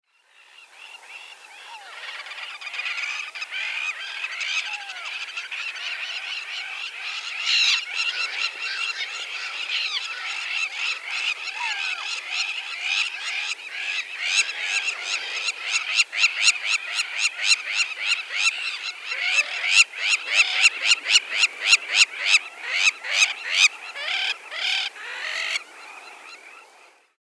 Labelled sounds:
Crowned Lapwing (Vanellus coronatus)
- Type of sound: call
- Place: Nanzhila plains, Kafue National Park, Southern Province, Zambia
- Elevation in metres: 1000
- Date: 2020-07-10